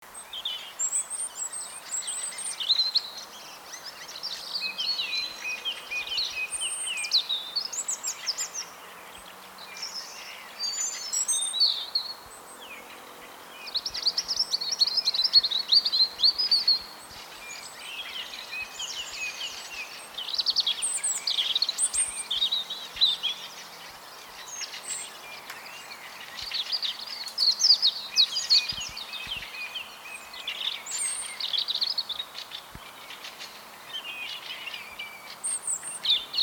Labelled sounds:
European Robin (Erithacus rubecula)
- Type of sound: song
- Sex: male
- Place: Heikkilä, Kirkkonummi, Uusimaa, Finland
- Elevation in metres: 20
- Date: 2016-04-11 20:14